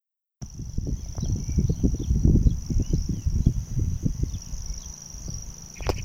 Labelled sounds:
Common Grasshopper Warbler (Locustella naevia)
- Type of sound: song
- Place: Tredrez, France
- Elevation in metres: 10
- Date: 2020-04-10 18:00